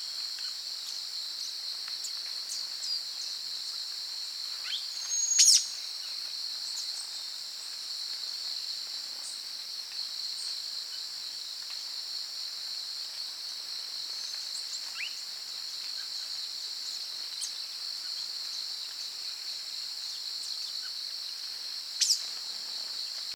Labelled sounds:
McGregor's Cuckooshrike (Malindangia mcgregori)
- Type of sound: call